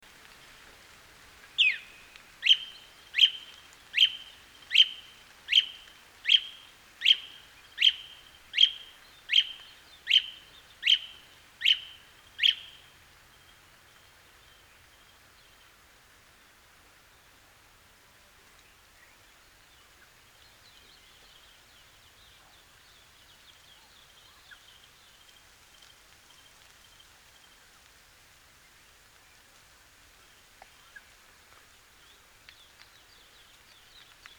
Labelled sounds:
Lesser Honeyguide (Indicator minor)
- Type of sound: song
- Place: Dzalanyama Forest Reserve, Lilongwe, Central Region, Malawi
- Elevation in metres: 1200
- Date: 2023-09-25